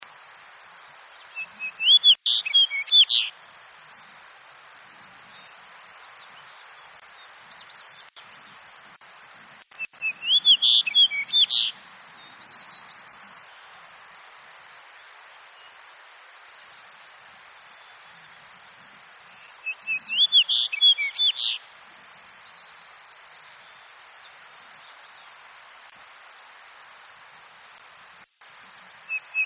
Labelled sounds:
Red Fox Sparrow (Passerella iliaca)
- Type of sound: song
- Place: Hogan Creek - Station 3, Denali National Park, AK, United States
- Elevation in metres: 888
- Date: 2012-06-03 15:37